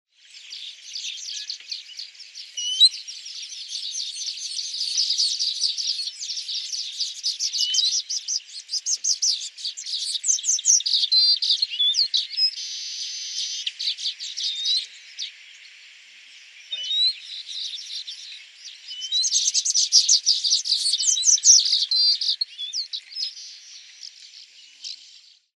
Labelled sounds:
Streaked Weaver (Ploceus manyar)
- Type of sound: call
- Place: Ranganathittu Bird Sanctuary, Mysore, Mandya County, Karnataka, India
- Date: 2017-04-19 17:30